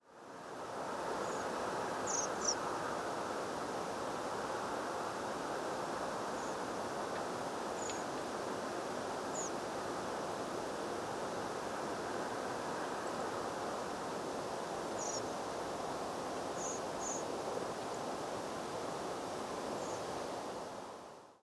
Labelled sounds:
Common Blackbird (Turdus merula)
- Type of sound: nocturnal flight call
- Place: Tarnos, Landes, Nouvelle-Aquitaine, France
- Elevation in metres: 40
- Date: 2021-10-23 02:41